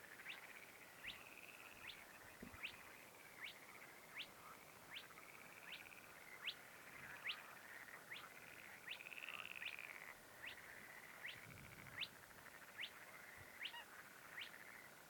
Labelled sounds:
Spotted Crake (Porzana porzana)
- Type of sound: song